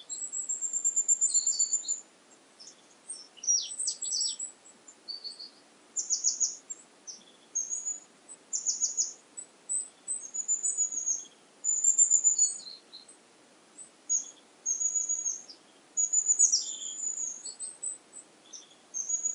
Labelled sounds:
European Crested Tit (Lophophanes cristatus)
- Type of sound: call